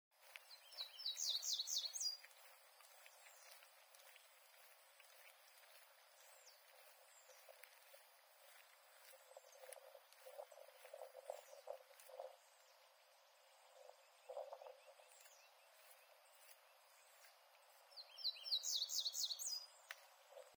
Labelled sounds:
Yellow-bellied Seedeater (Sporophila nigricollis)
- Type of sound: song
- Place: Alto Barrantes, Santiago, San Ramón, Provincia de Alajuela, Costa Rica
- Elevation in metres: 1159
- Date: 2021-09-10 5:40